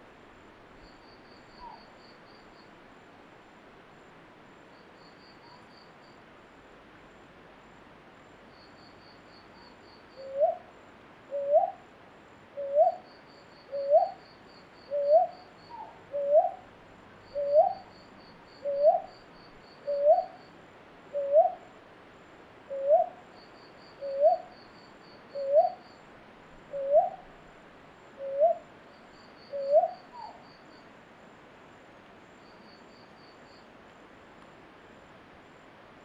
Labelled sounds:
Brown Hawk-Owl (Ninox scutulata)
- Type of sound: song